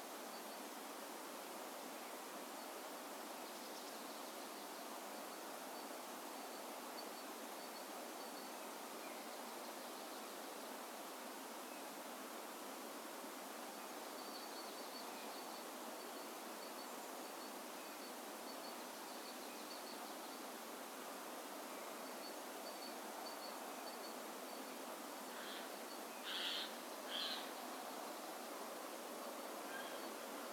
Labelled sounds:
Marsh Tit (Poecile palustris)